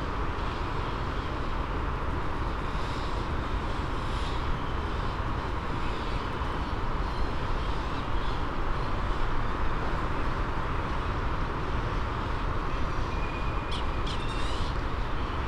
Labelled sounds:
Bonin Petrel (Pterodroma hypoleuca)